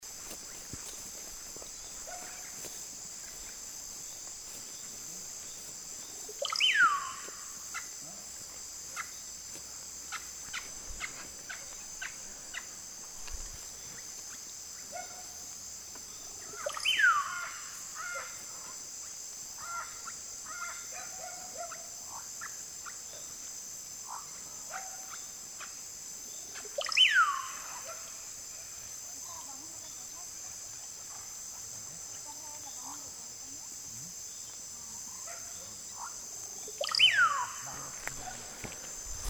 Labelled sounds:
Russet-backed Oropendola (Psarocolius angustifrons)
- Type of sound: song
- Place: Bosque La Tominejo; Vd La Tominejo - Milán, Caquetá, Colombia
- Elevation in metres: 260
- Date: 2021-08-08 16:00